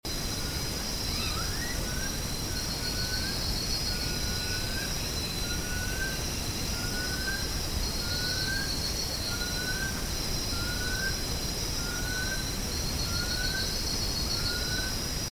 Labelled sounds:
Uniform Crake (Amaurolimnas concolor)
- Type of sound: song
- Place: Estrada da Quarentenária, Brazil
- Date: 2003-07-19 18:00